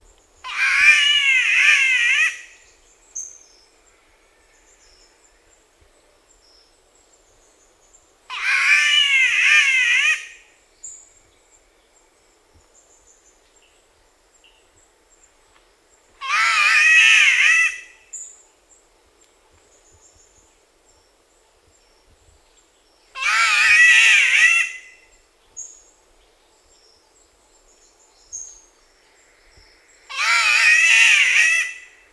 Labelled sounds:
Green Catbird (Ailuroedus crassirostris)
- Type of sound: call, song
- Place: O'Reilly, Scenic Rim Regional, Queensland, Australia
- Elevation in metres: 950
- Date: 2017-01-12 18:00
- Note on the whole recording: Typical 'cat' call with contact squeaks in between